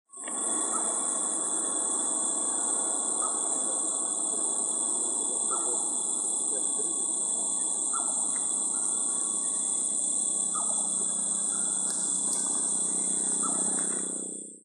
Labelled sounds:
Jerdon's Nightjar (Caprimulgus atripennis)
- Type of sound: call
- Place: Ernakulam, Kerala, India
- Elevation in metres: 50
- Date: 2014-12-02 18:30